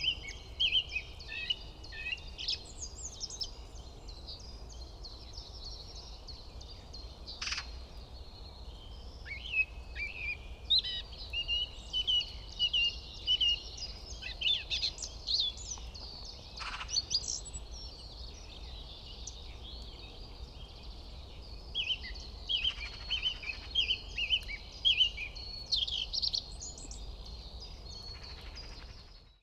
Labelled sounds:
Song Thrush (Turdus philomelos)
- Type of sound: song